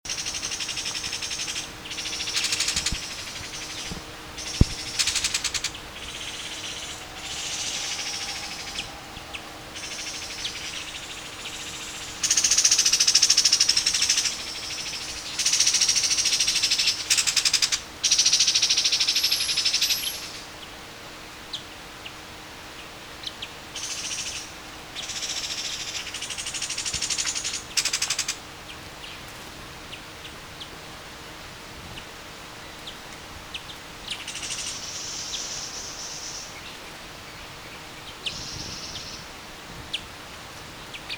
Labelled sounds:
Grey-headed Parrotbill (Psittiparus gularis)
- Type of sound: call, chattering calls
- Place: Sanqing Shan, Jiangxi, China
- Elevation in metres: 500
- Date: 2010-10-02 14:00